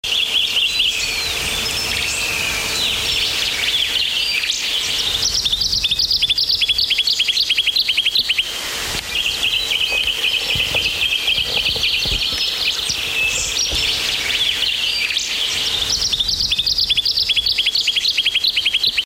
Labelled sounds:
White-winged Triller (Lalage tricolor)
- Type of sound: song
- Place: Wollemi National Park (near Nullo Mountain), New South Wales, Australia
- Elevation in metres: 650
- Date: 1988-10-22 08:30